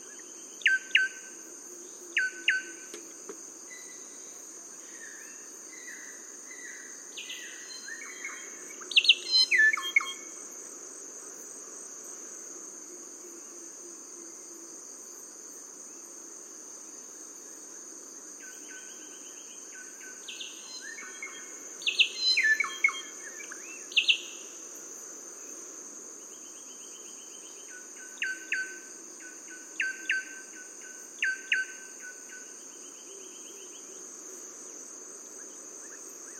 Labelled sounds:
Spangled Drongo (Dicrurus bracteatus)
- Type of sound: song